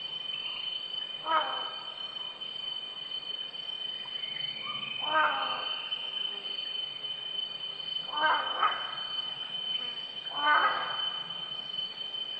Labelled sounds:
Great Hornbill (Buceros bicornis)
- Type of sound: call
- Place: Taman Negara NP (near Kuala Tahan), Pahang, Malaysia Pennisular, Malaysia
- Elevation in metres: 90
- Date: 2020-02-16 17:00
- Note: rain forest; such as XC747011